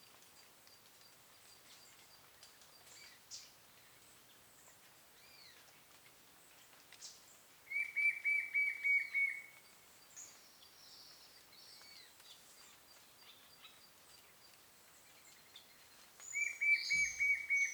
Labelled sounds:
White-shouldered Fire-eye (Pyriglena leucoptera)